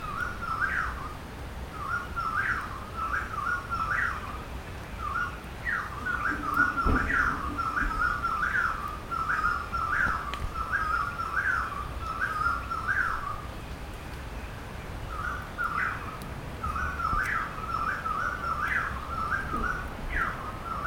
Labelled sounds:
Spotted Wood Quail (Odontophorus guttatus)
- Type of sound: song
- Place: El Toucanet Lodge, Costa Rica
- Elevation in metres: 2000
- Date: 2022-04-05 17:00